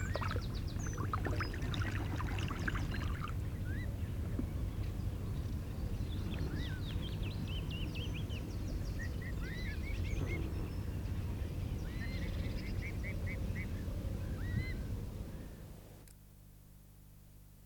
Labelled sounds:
Mute Swan (Cygnus olor)
- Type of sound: call